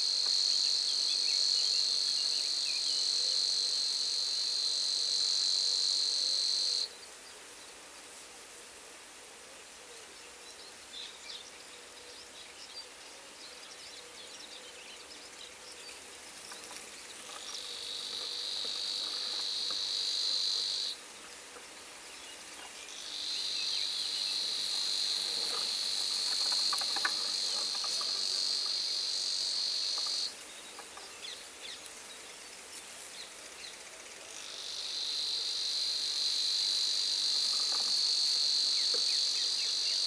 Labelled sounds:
Savi's Warbler (Locustella luscinioides)